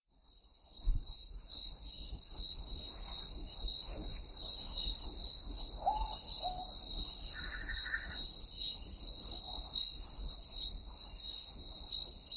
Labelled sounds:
Sunda Scops Owl (Otus lempiji)
- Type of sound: song
- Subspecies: lempiji
- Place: Bukit Timah Nature Reserve, Singapore
- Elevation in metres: 70
- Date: 2012-04-22 21:00